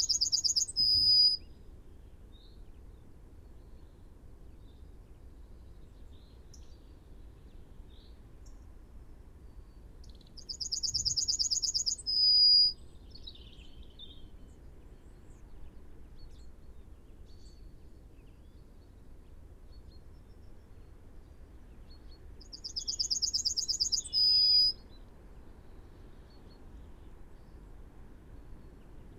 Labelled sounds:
Yellowhammer (Emberiza citrinella)
- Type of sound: song